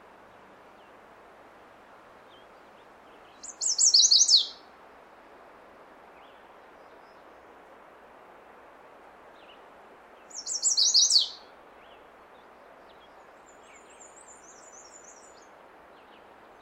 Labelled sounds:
American Redstart (Setophaga ruticilla)
- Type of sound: song
- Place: Chattahoochee National Forest (near Blairsville), Union County, Georgia, United States
- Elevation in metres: 650
- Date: 2014-05-19 08:30
- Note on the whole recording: This recording has been altered through a combination of noise reduction, volume reduction and slight high pass filter to eliminate intrusive human sounds. This was made in forested mountain habitat where the species was common